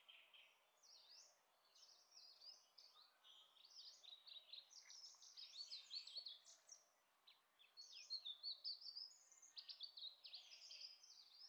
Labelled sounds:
Yellow-browed Warbler (Phylloscopus inornatus)
- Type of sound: song